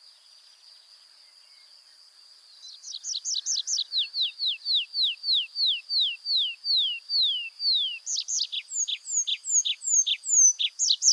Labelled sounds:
Tree Pipit (Anthus trivialis)